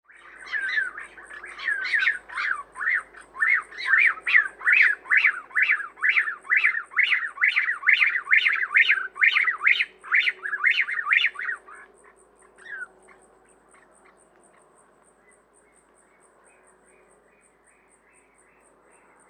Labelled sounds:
Stone Partridge (Ptilopachus petrosus)
- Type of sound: song
- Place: Shai Hills RR, Ghana
- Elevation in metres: 50
- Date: 2017-11-03 09:55